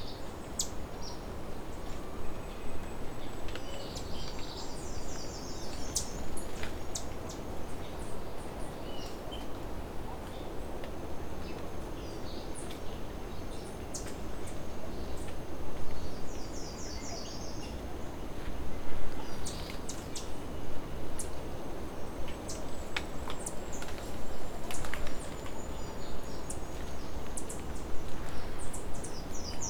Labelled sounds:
Rufous-throated Tanager (Ixothraupis rufigula)
- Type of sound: call
- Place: Reserva Natural río Ñambí, Vereda el Barro, Altaquer, Barbacoas, Nariño., Colombia
- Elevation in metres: 1100
- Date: 2014-01-31 11:48
- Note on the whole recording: Four birds foraging in forest border. Distance: 20 m to mic. ID accurancy: 100%. Habitat: Low montane rain forest. Code: NAMBI _1571. TASCAM DR 100 MKII with internal mic